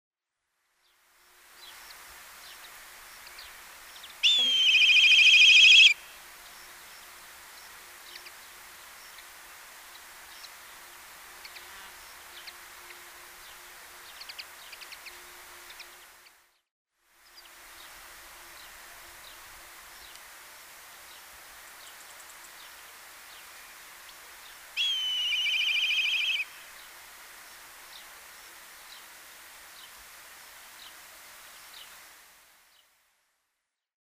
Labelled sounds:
Black Kite (Milvus migrans)
- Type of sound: call
- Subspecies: migrans
- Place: Huesca, Spain
- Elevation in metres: 475
- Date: 2012-07-17 9:30
- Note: Call when perched. Cut between calls. Original 35 seconds between calls